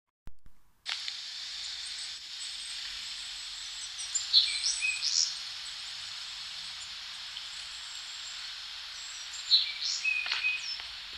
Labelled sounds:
Willow Tit (Poecile montanus)
- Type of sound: song, subsong
- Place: Gdańsk, Gdańsk, Pomorskie, Poland
- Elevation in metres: 0
- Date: 2020-09-28 10:00
- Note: Emberiza pusilla/rustica? Habitat: pine forest. This is not original recording (recorded by Olympus LS-P1, but I have no access to computer so I used dictaphone in mobile phone to upload this song)